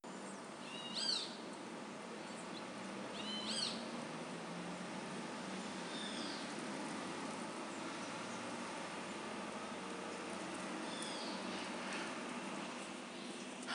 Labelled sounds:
Great Kiskadee (Pitangus sulphuratus)
- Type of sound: call
- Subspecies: rufipennis
- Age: adult
- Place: Res. Ducal, bou. Raúl Leoni, urb. Caurimare, mun. Baruta, Ccs, Miranda, Venezuela
- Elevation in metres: 900
- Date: 2020-03-05 14:57
- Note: Llamado-call